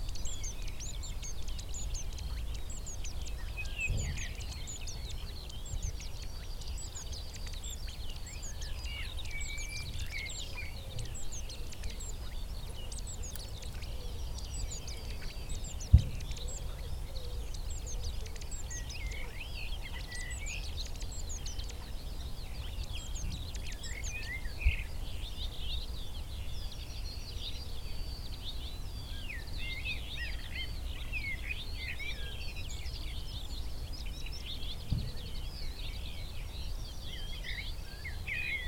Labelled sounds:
Long-tailed Tit (Aegithalos caudatus)